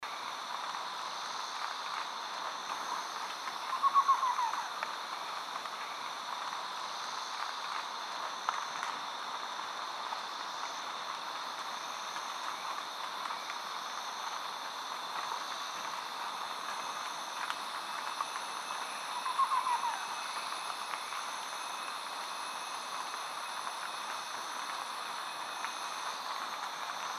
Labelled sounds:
Philippine Trogon (Harpactes ardens)
- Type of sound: song
- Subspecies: linae
- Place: Trail to plateau, Samar National Park HQ, Eastern Visayas, Philippines
- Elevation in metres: 260
- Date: 2020-02-20 10:09